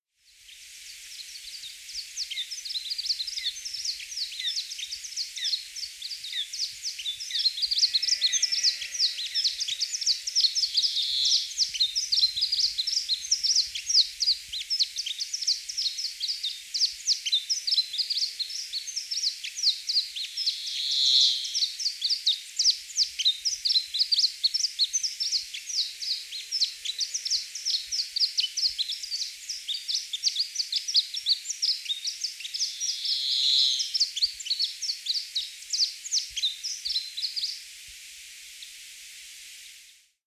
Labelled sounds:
Moustached Flowerpiercer (Diglossa mystacalis)
- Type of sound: song
- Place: Bosque Unchog, Huánuco, Peru
- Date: 2008-07-29 08:00
- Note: ID certainty 100%. (Archiv. tape 533 side A track 110 seq. B)